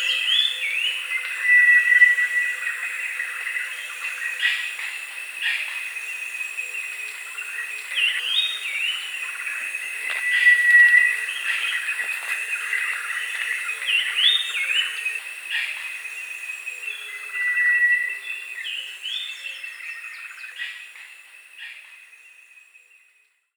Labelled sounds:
Brown Illadopsis (Illadopsis fulvescens)
- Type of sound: song